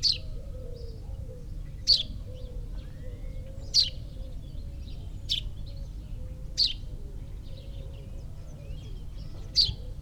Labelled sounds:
Eurasian Tree Sparrow (Passer montanus)
- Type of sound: call